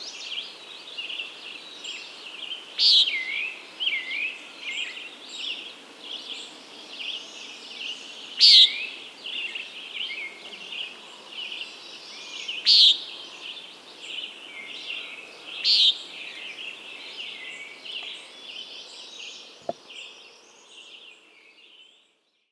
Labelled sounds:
Common Nighthawk (Chordeiles minor)